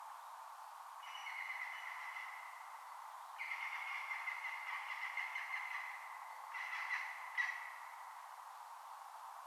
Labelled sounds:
Grey-headed Woodpecker (Picus canus)
- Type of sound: flight call
- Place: Stadtwald Augsburg, WEST OF LANGES GERÄUMT, Germany
- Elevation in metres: 500
- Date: 2015-08-04 05:30